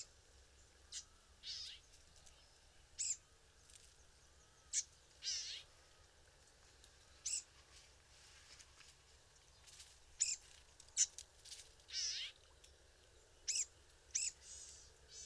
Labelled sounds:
Blue-grey Gnatcatcher (Polioptila caerulea)